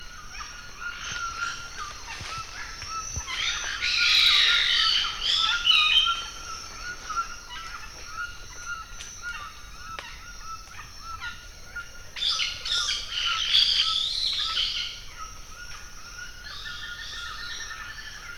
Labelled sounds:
White-bellied Parrot (Pionites leucogaster)
- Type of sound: call
- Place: Rio Cristalino Jungle Lodge, Mato Grosso, Brazil
- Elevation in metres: 200
- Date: 2005-07-22 08:00
- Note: ID certainty 100%. (Archiv. tape 372 side B track 51 seq. A)